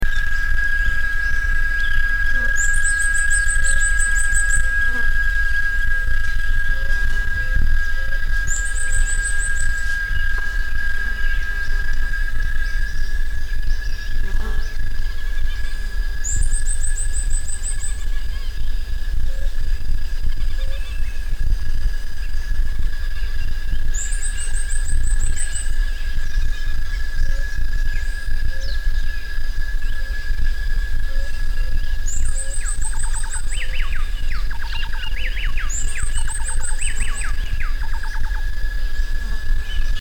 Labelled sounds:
White-chinned Sapphire (Chlorestes cyanus)
- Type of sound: song
- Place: Morro de Calzada, San Martin, Peru
- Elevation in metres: 1000
- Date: 2005-09-04 8:55
- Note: Rather high for this species but seen very well and photographed